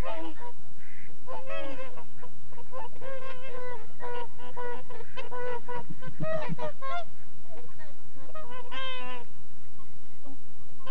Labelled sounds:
Whooper Swan (Cygnus cygnus)
- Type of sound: nocturnal flight call